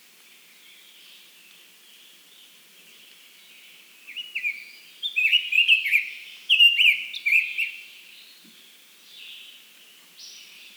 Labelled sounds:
Summer Tanager (Piranga rubra)
- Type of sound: song